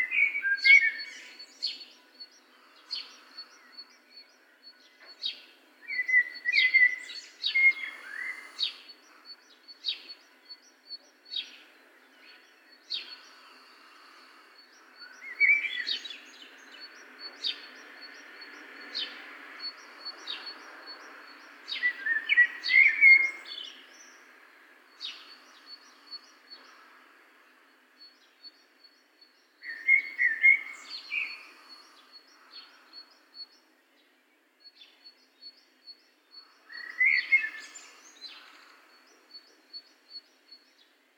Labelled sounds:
Common Blackbird (Turdus merula)
- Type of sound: song